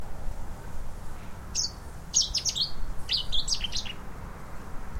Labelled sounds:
Cetti's Warbler (Cettia cetti)
- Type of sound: song
- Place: Saintes-Maries-de-la-Mer, Bouches-du-Rhone, Provence-Alpes-Côte d'Azur, France
- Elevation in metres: 0
- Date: 2013-12-30 12:00